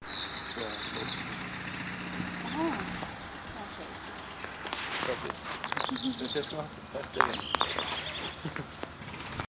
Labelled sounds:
Common Redstart (Phoenicurus phoenicurus)
- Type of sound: aberrant, song
- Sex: male
- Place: Ziefen, Liestal, Basel-Landschaft, Switzerland
- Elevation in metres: 420
- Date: 2014-06-03 16:00